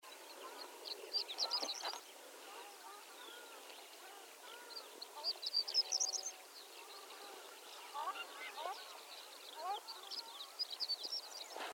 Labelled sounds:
Horned Lark (Eremophila alpestris)
- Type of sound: song
- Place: Dzhidinsky District, Buryatia, Russian Federation
- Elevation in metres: 600
- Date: 2019-05-28 16:30